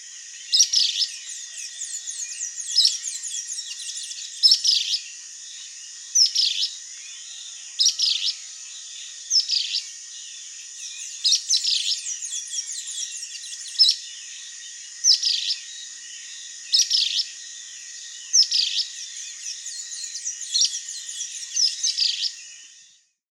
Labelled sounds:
Social Flycatcher (Myiozetetes similis)
- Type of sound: dawn song